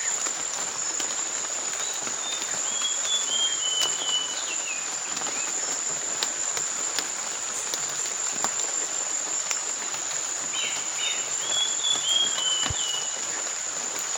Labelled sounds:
Blue-black Grosbeak (Cyanoloxia cyanoides)
- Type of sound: song